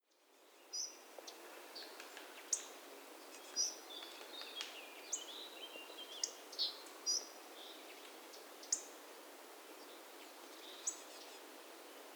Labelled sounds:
Hawfinch (Coccothraustes coccothraustes)
- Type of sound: song
- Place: ROD Browarnik (near Tychy), Tychy, śląskie, Poland
- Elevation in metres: 260
- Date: 2020-04-26 18:10
- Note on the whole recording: The edge of the mixed forest, high pass filter 300 Hz 48 dB, ZOOM H1n